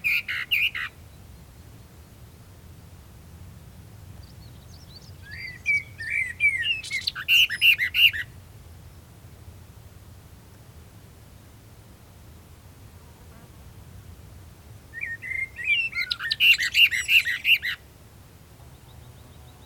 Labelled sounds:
Western Orphean Warbler (Curruca hortensis)
- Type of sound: song